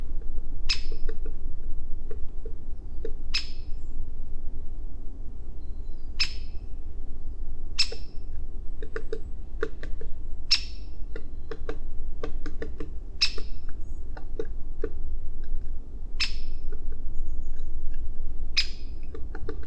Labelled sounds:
Great Spotted Woodpecker (Dendrocopos major)
- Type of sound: call
- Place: Sentier des merveilles (near Ottrott), Bas-Rhin, Grand Est, France
- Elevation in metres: 700
- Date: 2023-10-23 10:54